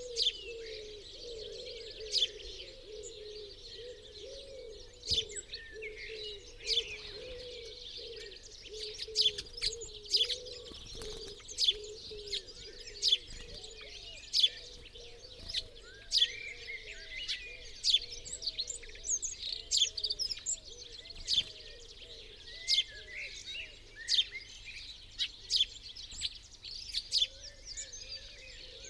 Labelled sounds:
Dunnock (Prunella modularis)